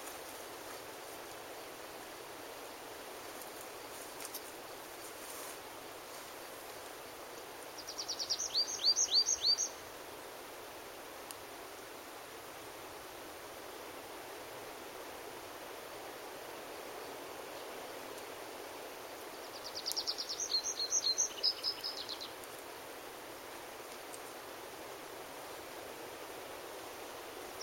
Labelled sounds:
Tree Pipit (Anthus trivialis)
- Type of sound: song